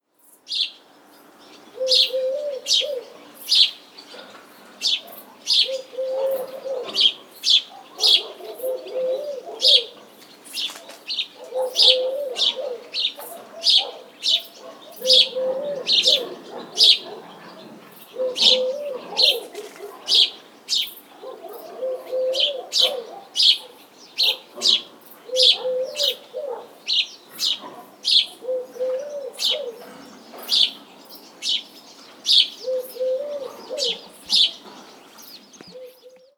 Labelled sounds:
House Sparrow (Passer domesticus)
- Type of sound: call
- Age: juvenile
- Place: Gmina Krzemieniewo (near Bojanice), leszczyński, wielkopolskie, Poland
- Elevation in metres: 100
- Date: 2021-08-10 05:59